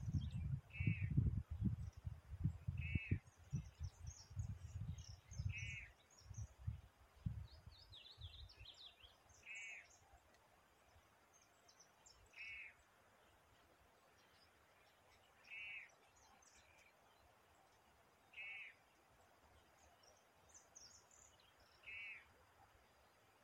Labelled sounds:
Suiriri Flycatcher (Suiriri suiriri)
- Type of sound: call
- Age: adult
- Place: Ubajay, Colón Department, Entre Rios, Argentina
- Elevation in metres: 30
- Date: 2022-10-02 09:00